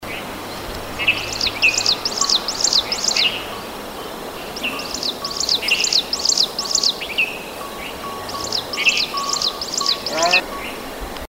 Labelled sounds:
Himalayan Prinia (Prinia crinigera)
- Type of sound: call
- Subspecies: crinigera
- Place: Tashigang, Trashigang, Bhutan
- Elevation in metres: 800
- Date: 2012-11-19 15:00
- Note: One bird in understory in a pine forest next to the road